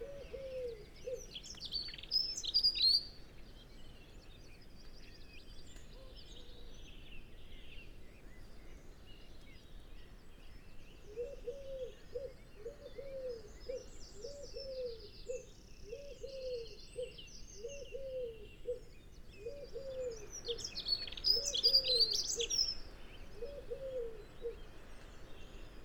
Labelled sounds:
Dunnock (Prunella modularis)
- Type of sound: song
- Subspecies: modularis
- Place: Ryedale District, (near Helperthorpe) North Yorkshire, England, United Kingdom
- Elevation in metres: 80
- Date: 2020-03-08 05:08